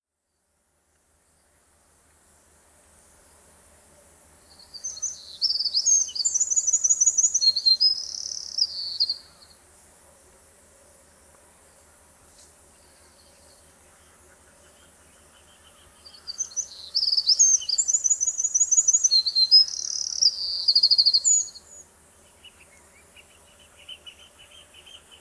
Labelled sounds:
Eurasian Wren (Troglodytes troglodytes)
- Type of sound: song
- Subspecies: hirtensis
- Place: Hirta, St Kilda, United Kingdom
- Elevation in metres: 20
- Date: 2018-06-03 07:00
- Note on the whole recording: In the village on a windy morning